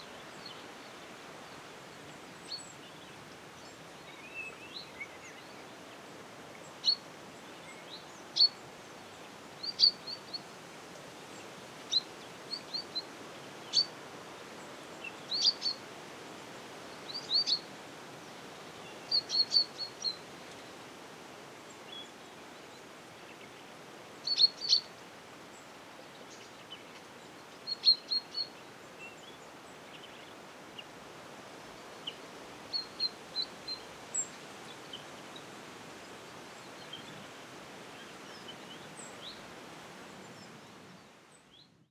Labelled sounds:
Great Tit (Parus major)
- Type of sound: call